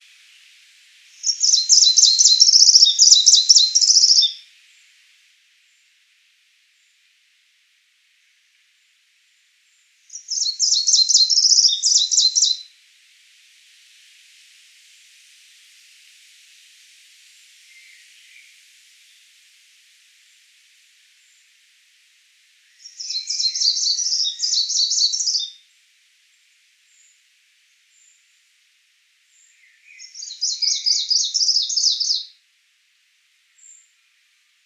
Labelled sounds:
Greenish Warbler (Phylloscopus trochiloides)
- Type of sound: song
- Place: Friedhof Steglitz, Berlin., Germany
- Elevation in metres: 100
- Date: 2010-06-15 16:30
- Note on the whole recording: Good semi-rarity for Berlin